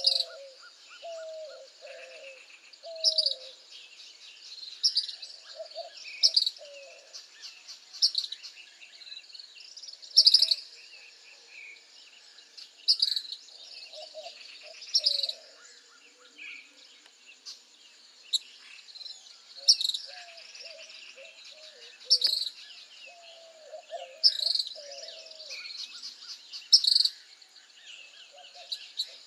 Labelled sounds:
Tropical Kingbird (Tyrannus melancholicus)
- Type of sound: call